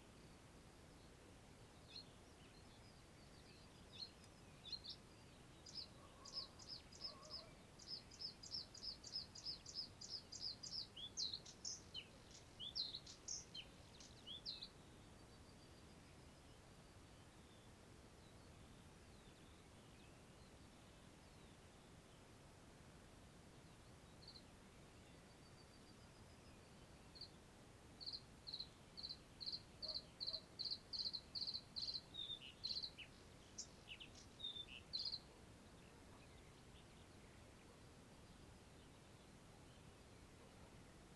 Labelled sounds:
Bluethroat (Luscinia svecica)
- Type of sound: song